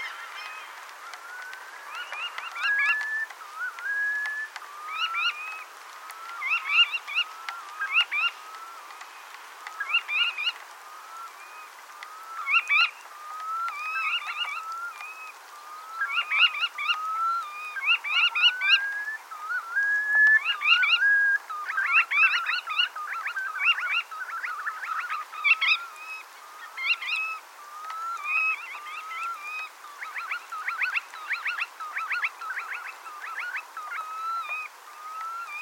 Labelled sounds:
Red Knot (Calidris canutus)